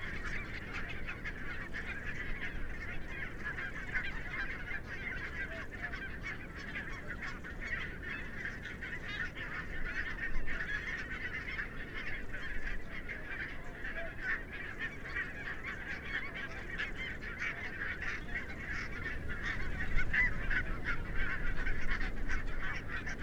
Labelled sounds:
Barnacle Goose (Branta leucopsis)